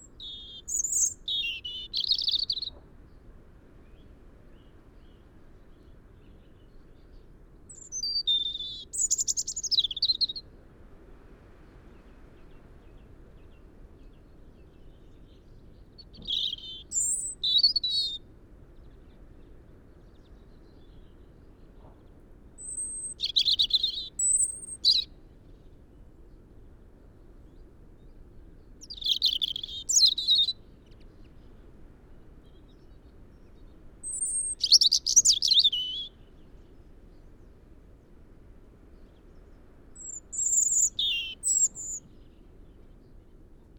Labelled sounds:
European Robin (Erithacus rubecula)
- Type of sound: song